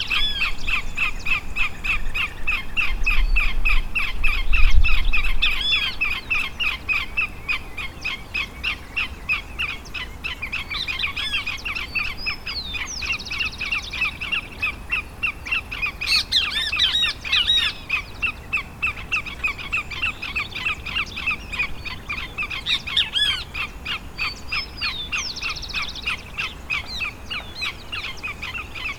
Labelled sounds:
Lesser Yellowlegs (Tringa flavipes)
- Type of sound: call